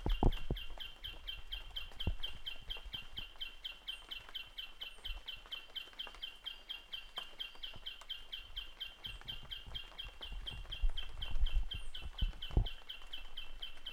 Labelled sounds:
El Oro Tapaculo (Scytalopus robbinsi)